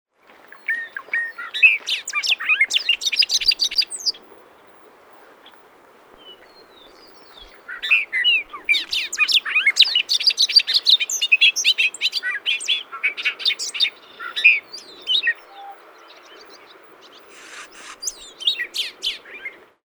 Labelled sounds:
Bobolink (Dolichonyx oryzivorus)
- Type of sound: song
- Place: Day Creek Campground, Pocohantas Co., West Virginia, United States
- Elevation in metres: 1011
- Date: 2010-05-04 14:20
- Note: Recorded just south of marked location